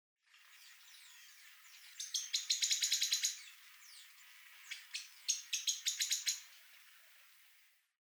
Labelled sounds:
Pyrrhuloxia (Cardinalis sinuatus)
- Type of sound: call
- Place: Cottonwood Campground, Big Bend NP, Brewster Co, Texas, United States
- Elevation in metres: 650
- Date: 2011-06-20 13:06
- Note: I saw Pyrrhuloxias in the area but I didn't see this individual call